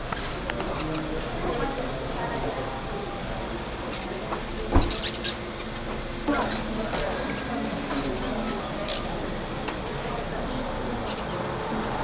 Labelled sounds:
Bornean Swiftlet (Collocalia dodgei)
- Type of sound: call
- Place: Gunung Alab Sabah, Malaysia
- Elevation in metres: 2000
- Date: 2018-05-08 10:00